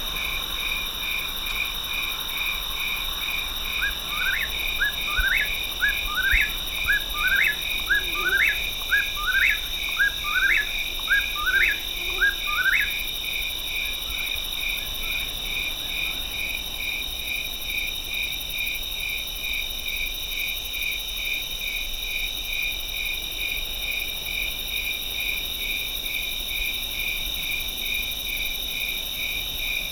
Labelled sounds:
Eastern Whip-poor-will (Antrostomus vociferus)
- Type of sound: song